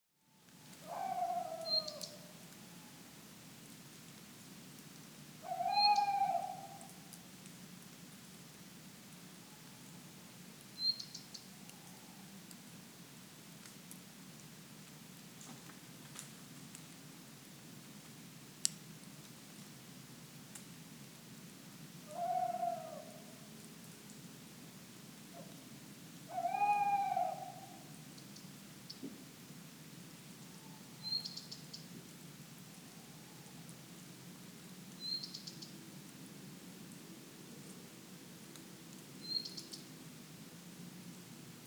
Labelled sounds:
Tawny Owl (Strix aluco)
- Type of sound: song
- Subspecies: willkonskii
- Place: Darkesh, Maneh Va Samalqan, North Khorasan Province, Iran
- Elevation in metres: 1600
- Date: 2022-04-29 19:55